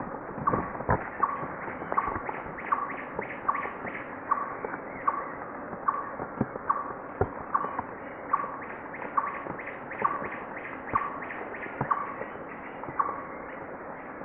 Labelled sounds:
Green Barbet (Stactolaema olivacea)
- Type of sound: call
- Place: Vikongwa camp and general area, Ndundulu, Udzungwa Mts, Tanzania
- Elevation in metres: 1400
- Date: 2018-11-04 15:28
- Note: Volume increase and a very aggressive low pass filter applied using Audacity